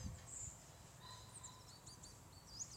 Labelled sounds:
Common Pheasant (Phasianus colchicus)
- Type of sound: song
- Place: Gmina Kęty (near Kęty), Powiat oświęcimski, Małopolskie, Poland
- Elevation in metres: 280
- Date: 2022-10-17 13:09